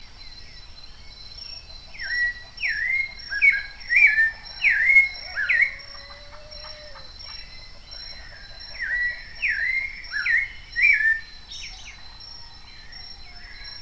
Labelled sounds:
Spectacled Thrush (Turdus nudigenis)
- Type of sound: song
- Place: Casa Maria, Carabobo, Venezuela
- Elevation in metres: 700
- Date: 2003-07-22 05:45
- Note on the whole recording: ID certainty 80%. (Archiv. tape 171 side A track 3 seq. A)